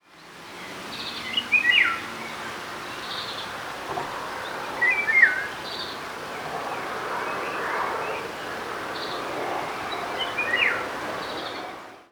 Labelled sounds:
Eurasian Golden Oriole (Oriolus oriolus)
- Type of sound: song
- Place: Ribeira da Assêca - Ponte São Domingos, Tavira, Faro, Portugal
- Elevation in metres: 10
- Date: 2022-05-01 10:41